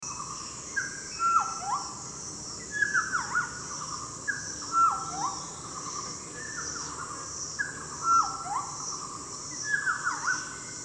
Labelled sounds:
Maroon Oriole (Oriolus traillii)
- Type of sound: song
- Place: Deo Nui San, Vietnam
- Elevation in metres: 1000
- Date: 2013-01-04 10:18